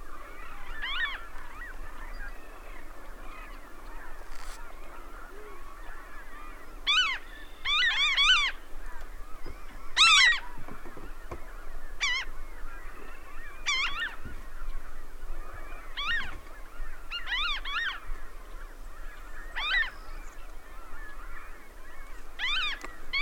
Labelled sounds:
Franklin's Gull (Leucophaeus pipixcan)
- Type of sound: Recorded on a Marantz PMD661 recorder using a Sennheiser ME66 microphone. playback-used:no